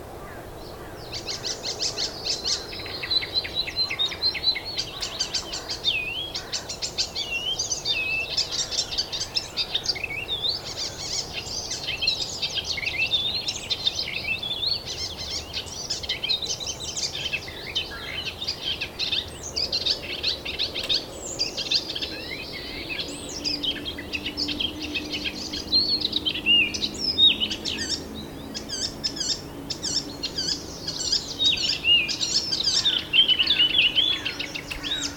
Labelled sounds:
Icterine Warbler (Hippolais icterina)
- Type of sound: song
- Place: Kalmthout, Antwerpen, Vlaanderen, Belgium
- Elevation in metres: 20
- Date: 2018-05-12 00:00